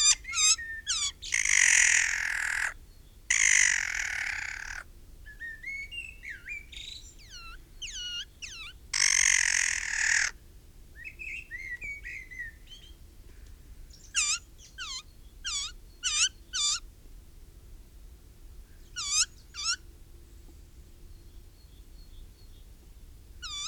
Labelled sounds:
Spotted Nutcracker (Nucifraga caryocatactes)
- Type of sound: song